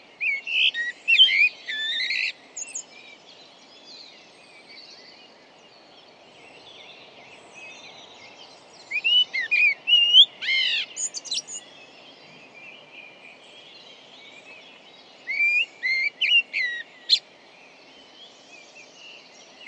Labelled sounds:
Common Blackbird (Turdus merula)
- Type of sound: song